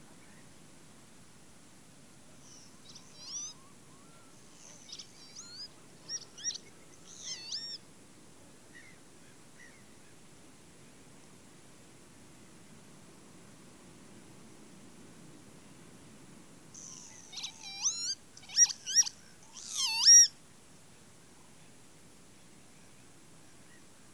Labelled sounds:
Northern Lapwing (Vanellus vanellus)
- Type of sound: nocturnal flight call
- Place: Tacumshin Lake (East End), County Wexford, Ireland
- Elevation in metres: 0
- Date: 2022-04-27 02:00